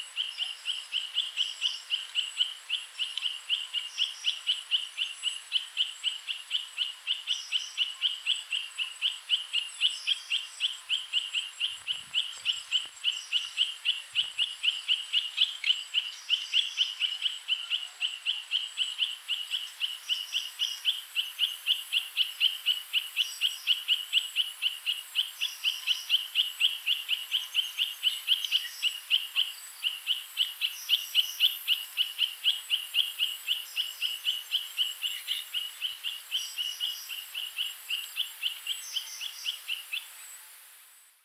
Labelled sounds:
Stripe-throated Bulbul (Pycnonotus finlaysoni)
- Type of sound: call